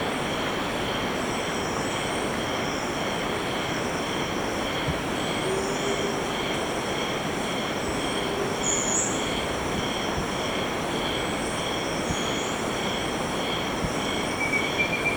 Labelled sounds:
Vinous-breasted Sparrowhawk (Accipiter rhodogaster)
- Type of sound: call
- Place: Dumoga Bone National Park, Sulawesi, Indonesia
- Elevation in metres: 1300
- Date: 1997-07-24
- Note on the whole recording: Ignore the imitation by a local guide at 0:14 and 0:46